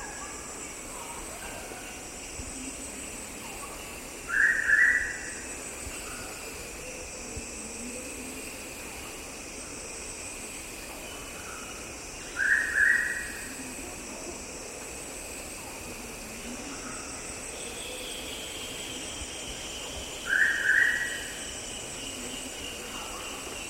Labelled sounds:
Hooded Pitta (Pitta sordida)
- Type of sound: song